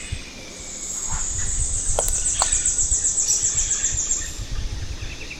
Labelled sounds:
Orange-fronted Plushcrown (Metopothrix aurantiaca)
- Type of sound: song
- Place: São Sebastião do Uatumã, Amazonas, Brazil
- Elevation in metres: 10
- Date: 2017-02-28 08:00